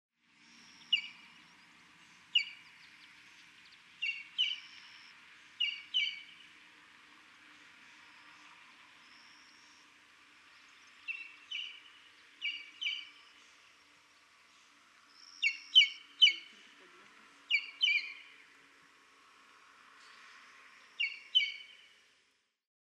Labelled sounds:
Buff-crested Bustard (Lophotis gindiana)
- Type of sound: call
- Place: West of Negele, Ethiopia
- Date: 2015-12-13 17:00